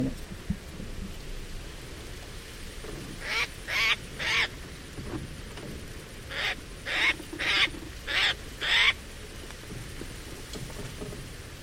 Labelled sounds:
Sakalava Rail (Zapornia olivieri)
- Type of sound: call
- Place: Lake Kinkony, Mitsinjo, Mahajanga, Madagascar
- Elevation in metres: 10
- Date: 2017-11-16 12:30